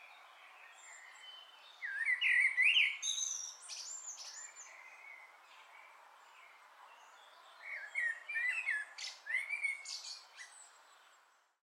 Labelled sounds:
Common Blackbird (Turdus merula)
- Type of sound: song